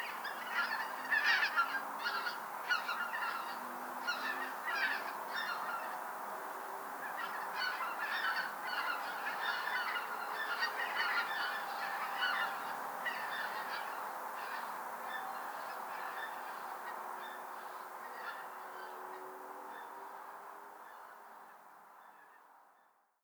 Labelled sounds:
Greater White-fronted Goose (Anser albifrons)